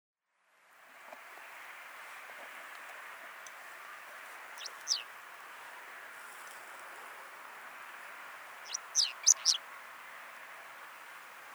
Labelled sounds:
Correndera Pipit (Anthus correndera)
- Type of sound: song
- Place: La Paz Department, Bolivia
- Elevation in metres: 4000
- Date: 2016-09-18 08:30
- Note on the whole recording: Song in response to playback from one of several birds perched in wet grassland in altiplano. At end, it flew up and performed aerial skylarking song